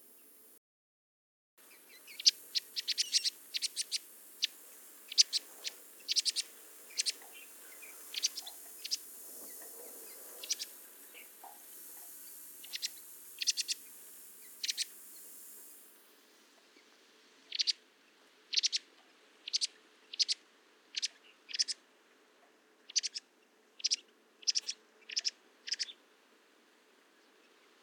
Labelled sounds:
Vinous-throated Parrotbill (Sinosuthora webbiana)
- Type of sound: call